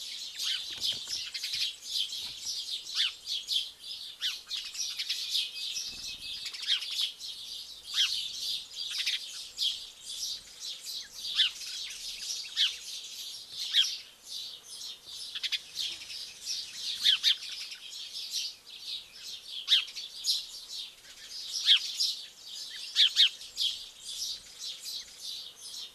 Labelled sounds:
House Sparrow (Passer domesticus)